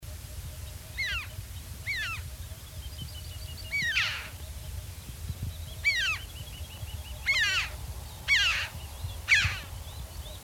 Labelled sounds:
Red-billed Chough (Pyrrhocorax pyrrhocorax)
- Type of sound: call
- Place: 2.8 km E of Ermita de San Frutos, Hoces del Duratón, Castilla y León, Spain
- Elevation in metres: 1034
- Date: 2014-04-08 08:36